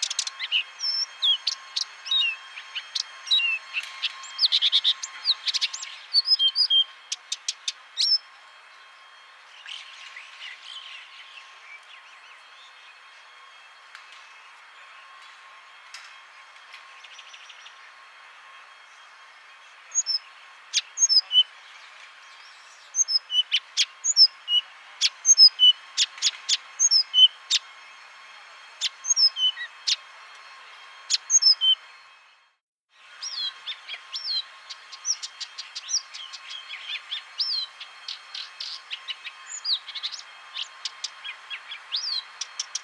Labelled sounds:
Blyth's Reed Warbler (Acrocephalus dumetorum)
- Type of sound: song